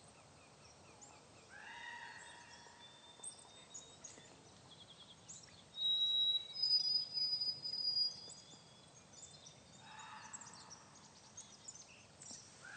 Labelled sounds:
White-throated Sparrow (Zonotrichia albicollis)